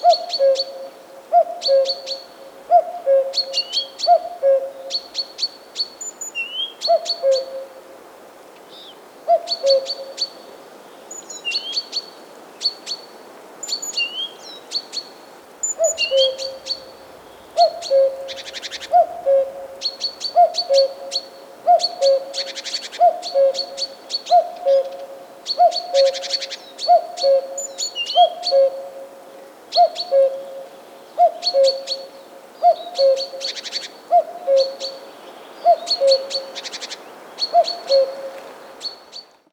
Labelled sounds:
Common Cuckoo (Cuculus canorus)
- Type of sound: song